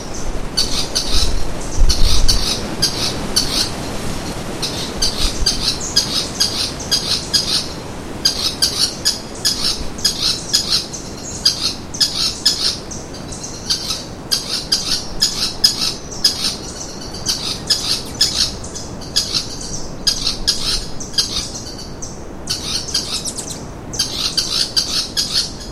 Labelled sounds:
Streak-breasted Treehunter (Thripadectes rufobrunneus)
- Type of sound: song
- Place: Monteverde Cloudforest Reserve, Costa Rica
- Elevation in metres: 1500
- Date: 2013-01-03 07:30